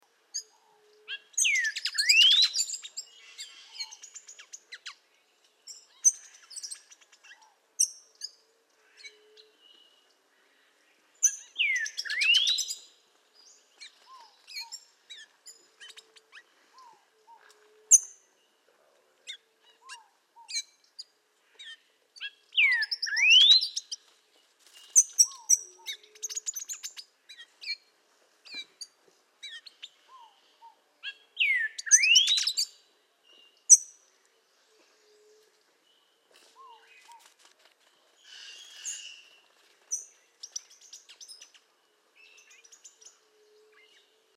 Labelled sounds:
Cinnamon-bellied Saltator (Saltator grandis)
- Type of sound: duet
- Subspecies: vigorsii
- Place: Panuco Road, Sinaloa, Mexico
- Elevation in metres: 600
- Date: 2019-04-19 08:15
- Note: duet of male whistle song and female high chatter song?